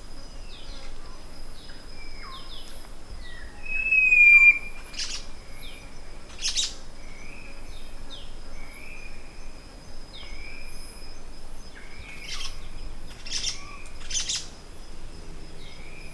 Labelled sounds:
Chestnut-bellied Monarch (Monarcha castaneiventris)
- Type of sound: call